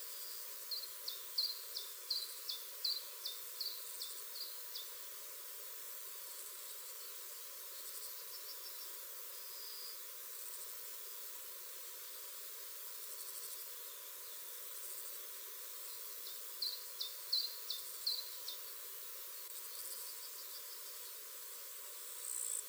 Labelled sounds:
Common Chiffchaff (Phylloscopus collybita)
- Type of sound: song